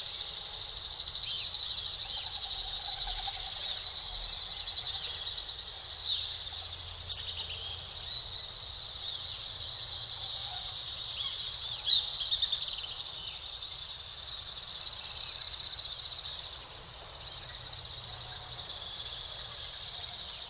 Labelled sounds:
Alpine Swift (Tachymarptis melba)